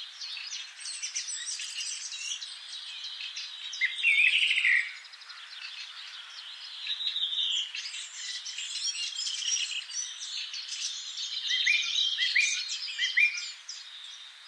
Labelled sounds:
Song Thrush (Turdus philomelos)
- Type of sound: song